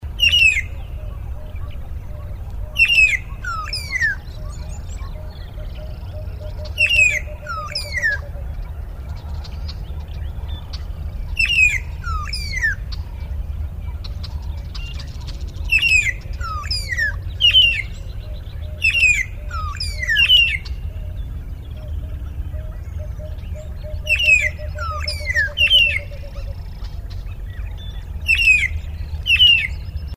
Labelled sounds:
Magpie Shrike (Urolestes melanoleucus)
- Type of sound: call
- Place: Blue Canyon Conservancy, South Africa
- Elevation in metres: 523
- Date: 2010-03-12 05:45